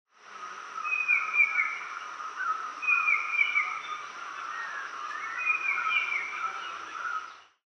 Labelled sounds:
Banded Bay Cuckoo (Cacomantis sonneratii)
- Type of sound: song
- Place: Kitulgala village area, Sri Lanka
- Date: 2016-03-21 7:00